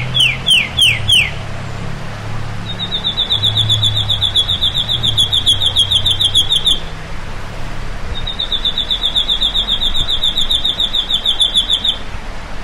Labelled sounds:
Riverbank Warbler (Myiothlypis rivularis)
- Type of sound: song